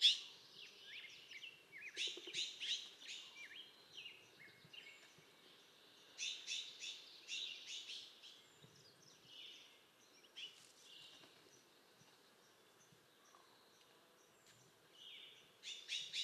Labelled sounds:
Mexican Jay (Aphelocoma wollweberi)
- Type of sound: call